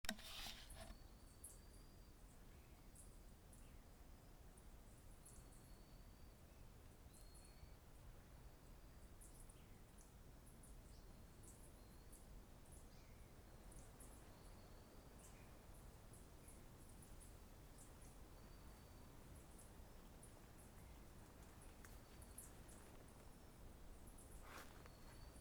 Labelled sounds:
Patagonian Tyrant (Colorhamphus parvirostris)
- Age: adult, juvenile
- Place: Valdivia, Valdivia, Los Ríos, Chile
- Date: 2021-02-24 10:00